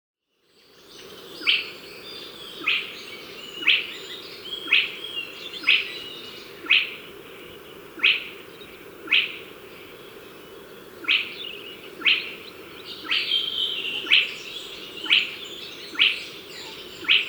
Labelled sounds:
Spotted Crake (Porzana porzana)
- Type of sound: song
- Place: Stange, Hedmark, Norway
- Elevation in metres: 150
- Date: 2019-05-19 22:47